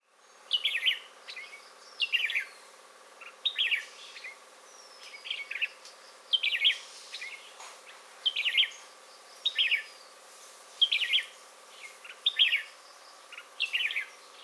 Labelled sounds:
Red-whiskered Bulbul (Pycnonotus jocosus)
- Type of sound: song
- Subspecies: whistleri
- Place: South Andaman, Andaman and Nicobar Islands, India
- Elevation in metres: 0
- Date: 2022-12-17 14:00